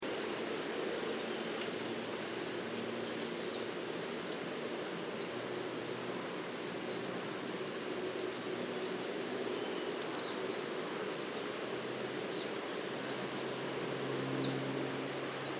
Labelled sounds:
Golden-crowned Sparrow (Zonotrichia atricapilla)
- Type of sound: song
- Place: Chamberlain Rd, Placer County, California, United States
- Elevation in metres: 40
- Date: 2016-11-01 10:20
- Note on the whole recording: Song type 2 best examples at 20 sec and 1:55